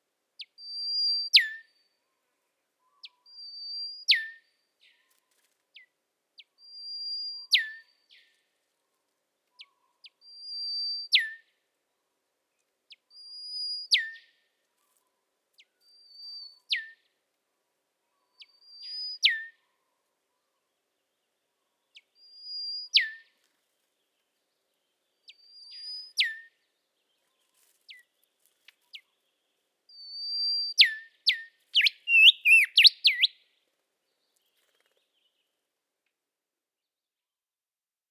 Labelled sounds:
Rufous Whistler (Pachycephala rufiventris)
- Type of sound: song